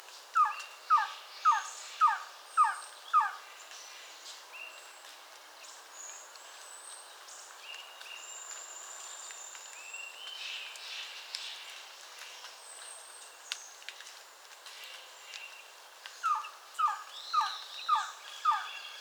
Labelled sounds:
Mountain Trogon (Trogon mexicanus)
- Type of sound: song
- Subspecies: mexicanus
- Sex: male
- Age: adult
- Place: Mex DF entrance Desierto de los Leones, Mexico
- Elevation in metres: 2900
- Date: 2020-07-23 07:30